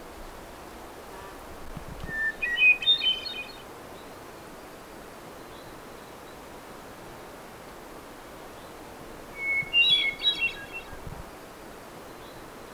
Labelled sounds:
Hermit Thrush (Catharus guttatus)
- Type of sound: song